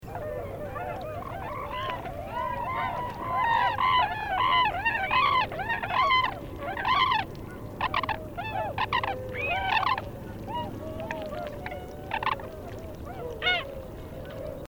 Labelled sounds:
Tundra Swan (Cygnus columbianus)
- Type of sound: call
- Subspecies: columbianus
- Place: Ridgefield National Wildlife Refuge, Clark Co., Washington, United States
- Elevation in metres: 20
- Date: 2011-12-23 15:00
- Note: natural vocalization; calls from a pair of birds having a spat